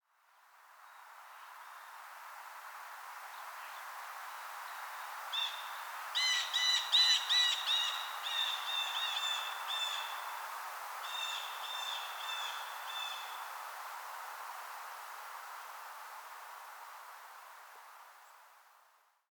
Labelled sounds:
Blue Jay (Cyanocitta cristata)
- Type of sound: call
- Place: Tredyffrin Township (near Wayne), Chester County, Pennsylvania, United States
- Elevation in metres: 50
- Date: 2017-01-18 12:25